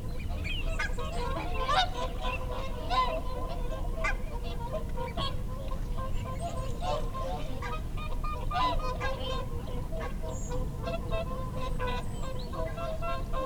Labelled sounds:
Whooper Swan (Cygnus cygnus)